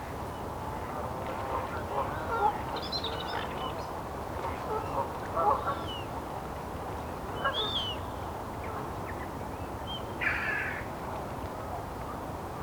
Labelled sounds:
Black-headed Gull (Chroicocephalus ridibundus)
- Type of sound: flight call